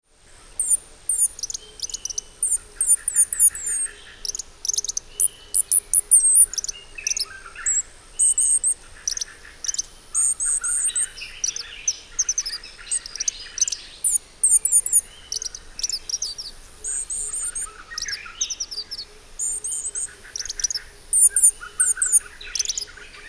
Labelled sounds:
Dusky-blue Flycatcher (Muscicapa comitata)
- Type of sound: song
- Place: Kibale National Park, Western Region, Uganda
- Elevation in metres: 1300
- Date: 2018-07-25 18:00
- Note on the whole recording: songs in response to playback from the same bird as in XC430446